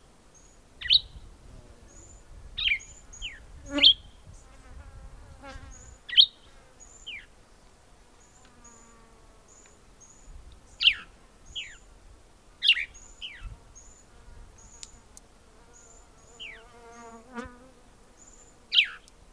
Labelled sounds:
Grey Vireo (Vireo vicinior)